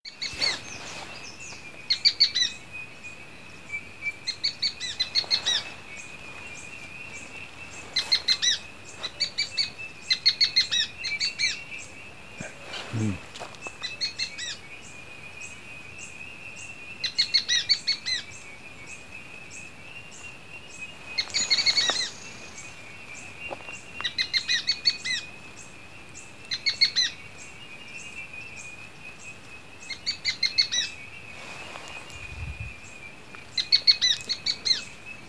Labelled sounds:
Rusty-headed Spinetail (Synallaxis fuscorufa)
- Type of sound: song
- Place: San Lorenzo Ridge, Santa Marta Mountains, Colombia
- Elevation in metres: 2600
- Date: 2017-12-03 08:00